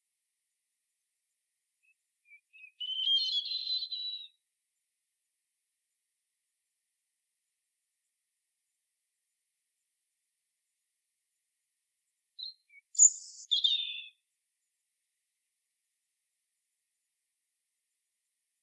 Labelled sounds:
European Robin (Erithacus rubecula)
- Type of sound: song